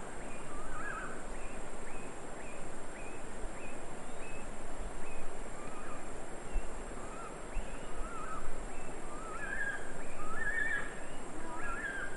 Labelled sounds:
Red-throated Piping Guan (Pipile cujubi)
- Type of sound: call